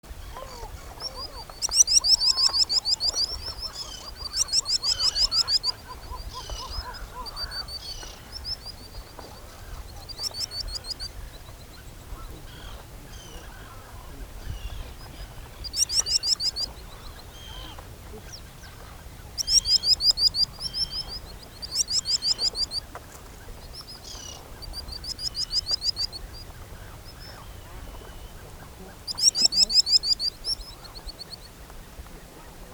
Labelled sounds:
Common Sandpiper (Actitis hypoleucos)
- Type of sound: call
- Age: adult
- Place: Tonya Avangardnaya, Kamyzyaksky District, Astrakhan Oblast, Russian Federation
- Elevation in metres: -30
- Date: 2023-09-08 19:00